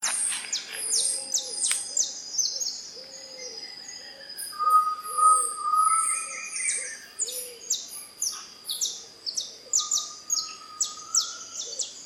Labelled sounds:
Saffron Finch (Sicalis flaveola)
- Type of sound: song
- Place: Taquaral de Goiás, Taquaral de Goiás, Goiás, Brazil
- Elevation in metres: 750
- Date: 2022-01-05 6:02